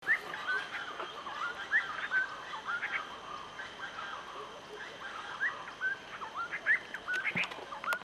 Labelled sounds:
Plain Chachalaca (Ortalis vetula)
- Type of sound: song
- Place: Parque Nacional Montecristo, Metapan, Santa Ana, El Salvador
- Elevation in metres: 800
- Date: 2013-04-13 07:28